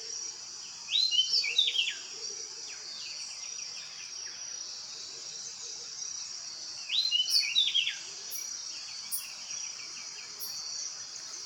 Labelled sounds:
Rufous-breasted Wren (Pheugopedius rutilus)
- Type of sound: song